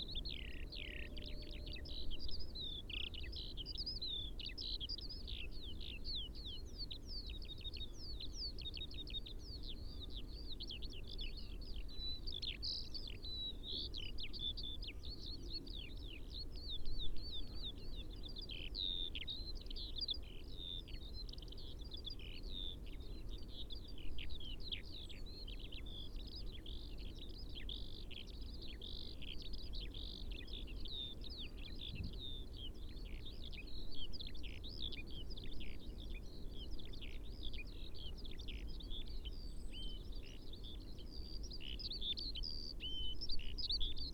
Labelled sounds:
Eurasian Skylark (Alauda arvensis)
- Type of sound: song